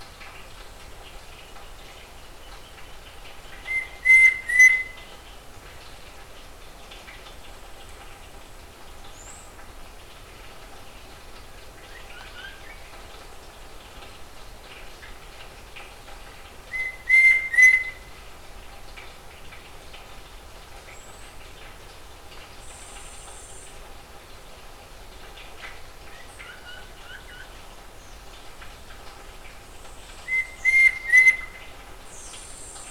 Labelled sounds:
Yellow-breasted Antpitta (Grallaria flavotincta)
- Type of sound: song